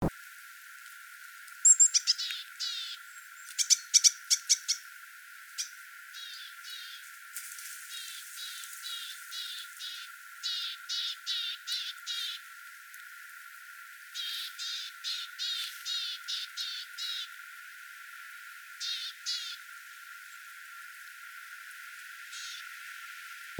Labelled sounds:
Willow Tit (Poecile montanus)
- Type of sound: call
- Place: Cheboksary, gorod Cheboksary, Chuvash Republic, Russian Federation
- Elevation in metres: 140
- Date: 2014-03-11 14:30